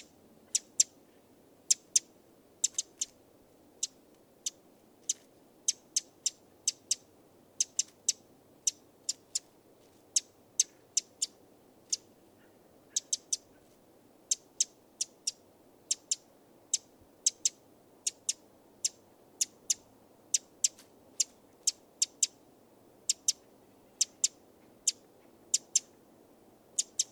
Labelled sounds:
Pacific Wren (Troglodytes pacificus)
- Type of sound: call